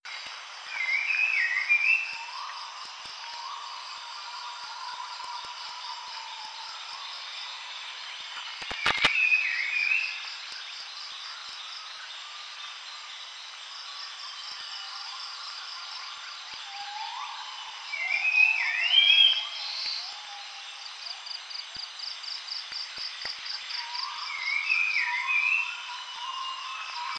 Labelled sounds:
White-necked Babbler (Stachyris leucotis)
- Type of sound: song
- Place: Johor (near Mersing), Johor, Malaysia
- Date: 2019-05-18 07:23